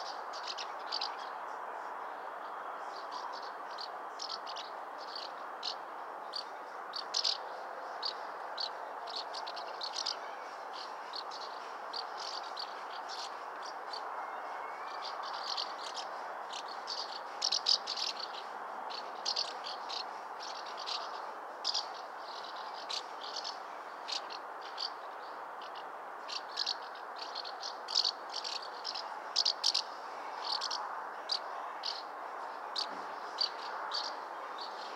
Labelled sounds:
Common House Martin (Delichon urbicum)
- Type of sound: flight call